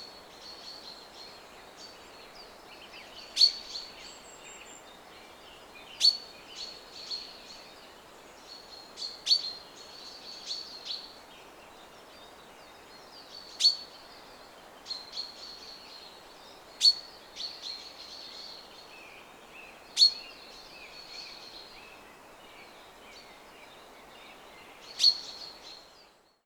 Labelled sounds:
Common Chaffinch (Fringilla coelebs)
- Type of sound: call